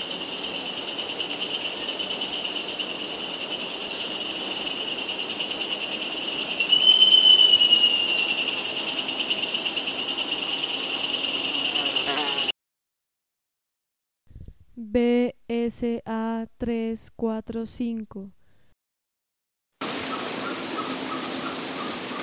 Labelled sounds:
Slaty-crowned Antpitta (Grallaricula nana)